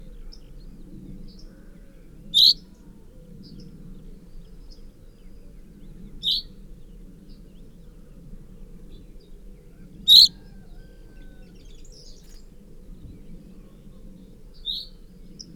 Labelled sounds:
Common Chaffinch (Fringilla coelebs)
- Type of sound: call
- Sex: male
- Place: Ryedale District (near Helperthorpe), North Yorkshire, England, United Kingdom
- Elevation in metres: 90
- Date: 2012-03-04 06:27
- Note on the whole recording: Chaffinch soundscape ... not filtered ... parabolic ... a number of calls then a corn bunting starts singing